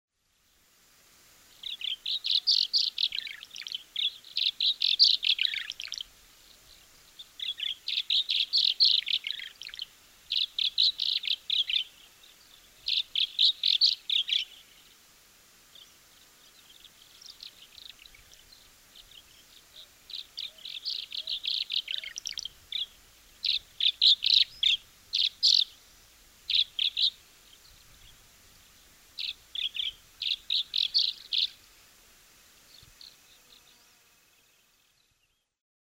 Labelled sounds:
White-rumped Swallow (Tachycineta leucorrhoa)
- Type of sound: song
- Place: Bajos Submeridionales (Laguna El Palmar), Vera, Santa Fe, Argentina